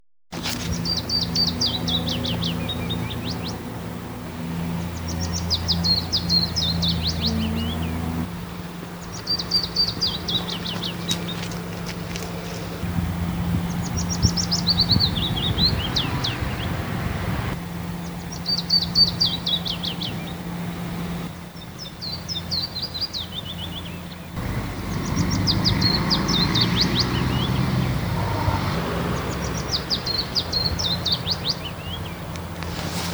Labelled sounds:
Willow Warbler (Phylloscopus trochilus)
- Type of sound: aberrant, mimicry/imitation, song
- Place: Horizon (near Villeneuve-d'Ascq), Nord, Hauts-de-France, France
- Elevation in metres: 40
- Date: 2021-04-14 09:40
- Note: Same bird as XC696465 Mixed songs of Phylloscopus trochilus and Phylloscopus collybita. I thought of an hybrid, but an aberrant trochilus seems more plausible Cut the long empty sequences between each song to have a shorter file Normalized at -3 dB